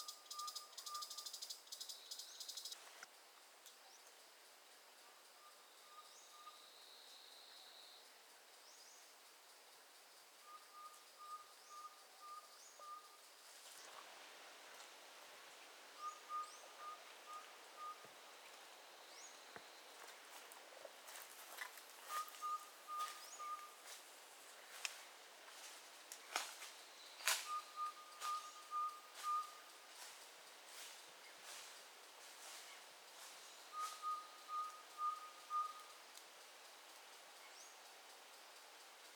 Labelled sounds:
Subtropical Pygmy Owl (Glaucidium parkeri)
- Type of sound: song